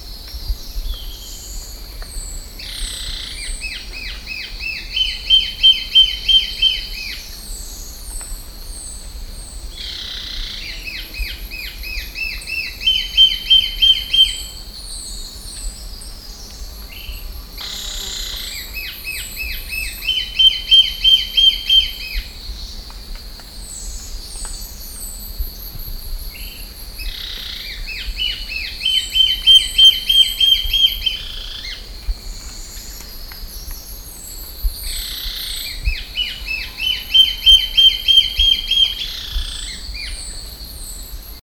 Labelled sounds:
Rufous-breasted Leaftosser (Sclerurus scansor)
- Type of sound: song